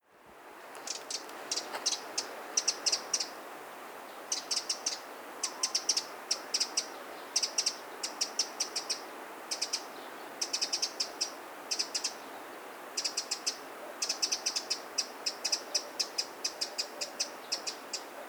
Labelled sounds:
Eurasian Wren (Troglodytes troglodytes)
- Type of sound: alarm call
- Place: Forêt de Rafraf, Rafraf, Ras Jebel, Gouvernorat de Bizerte, Tunisia
- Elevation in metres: 40
- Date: 2015-11-11 16:30